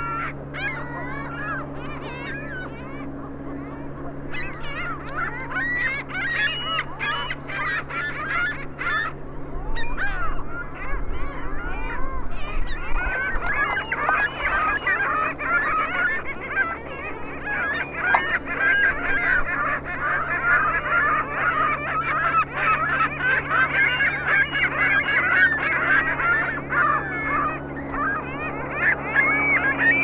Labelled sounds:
Ring-billed Gull (Larus delawarensis)
- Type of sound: call